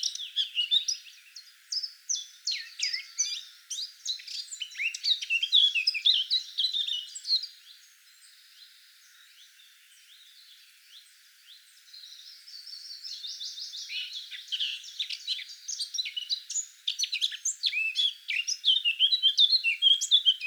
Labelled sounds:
Eurasian Blackcap (Sylvia atricapilla)
- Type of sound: song